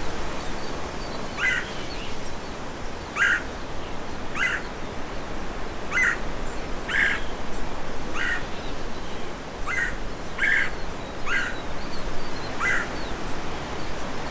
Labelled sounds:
Red-headed Woodpecker (Melanerpes erythrocephalus)
- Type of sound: call